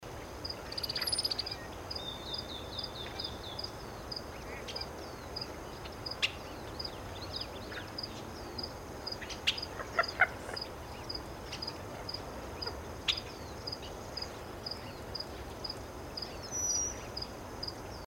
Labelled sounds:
Brown-headed Cowbird (Molothrus ater)
- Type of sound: call, song
- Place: Tres Rios Overbank Wetlands, Maricopa County, Arizona, United States
- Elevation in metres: 300
- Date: 2014-07-19 06:15